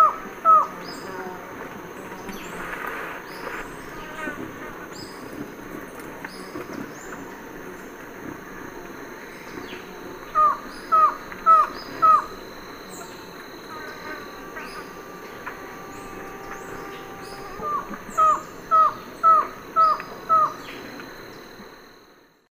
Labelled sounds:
White-shouldered Antshrike (Thamnophilus aethiops)
- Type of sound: song